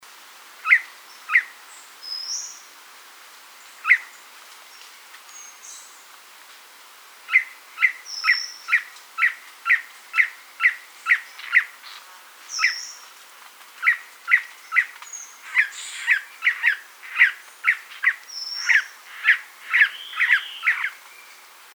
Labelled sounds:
Southern White-fringed Antwren (Formicivora grisea)
- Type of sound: call
- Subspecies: grisea
- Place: Estação Ecológica de Murici, Alagoas, Brazil
- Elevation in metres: 550
- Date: 2001-11-11 07:23
- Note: Humid forest. Pair. This is Call A in our DVD-ROM 'Birds of Brazil'